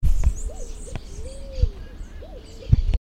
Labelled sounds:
Bananaquit (Coereba flaveola)
- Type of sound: song
- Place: Iporá, State of Goiás, Brazil
- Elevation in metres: 600
- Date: 2014-07-09 07:06
- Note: Specimen was recorded at Grota Seca Municipal Park